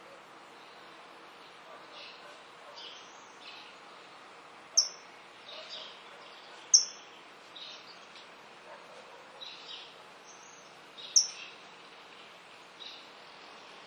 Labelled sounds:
Saffron Finch (Sicalis flaveola)
- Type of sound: call